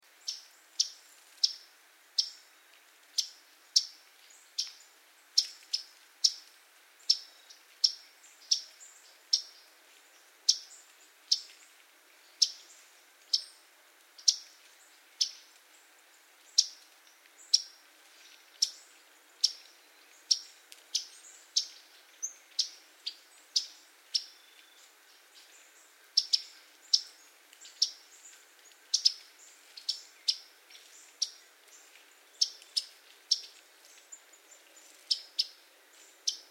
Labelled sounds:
Myrtle Warbler (Setophaga coronata)
- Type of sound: call
- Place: Huntingdon Valley, PA, United States
- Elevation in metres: 50
- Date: 2010-10-24
- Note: foraging birds